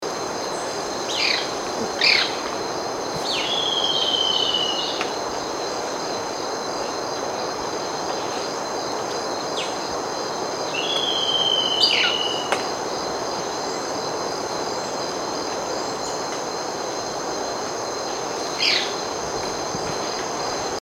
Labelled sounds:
White-collared Manakin (Manacus candei)
- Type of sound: call
- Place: Arenal Observatory Lodge, Fortuna, Costa Rica
- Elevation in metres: 750
- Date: 2019-07-16 07:00